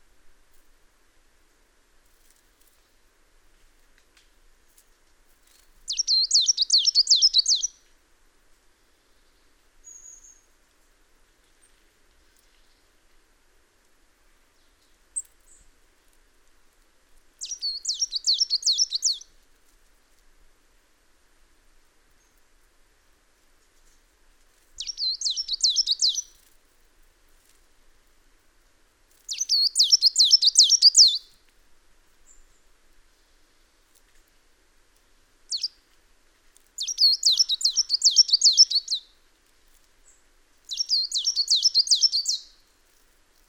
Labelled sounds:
Coal Tit (Periparus ater)
- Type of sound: song